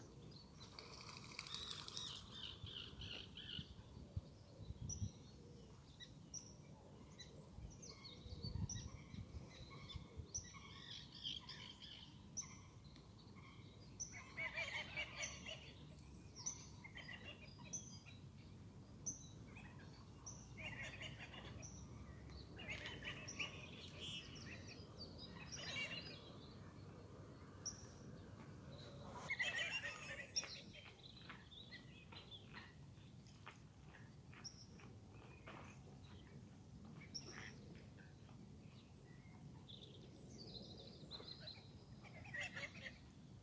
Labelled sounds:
Common Pochard (Aythya ferina)